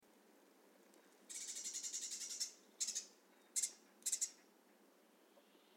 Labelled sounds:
Boucard's Wren (Campylorhynchus jocosus)
- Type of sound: song
- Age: adult
- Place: Zapotitlán Salinas, Zapotitlán, Puebla, Mexico
- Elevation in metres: 1500
- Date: 2021-12-22 10:00